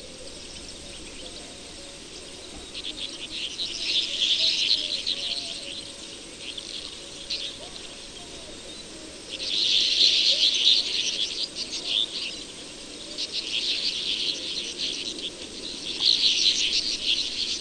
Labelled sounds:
Preuss's Cliff Swallow (Petrochelidon preussi)
- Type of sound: call